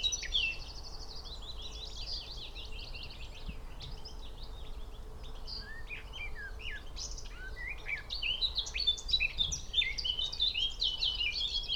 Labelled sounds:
Eurasian Blackcap (Sylvia atricapilla)
- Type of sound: song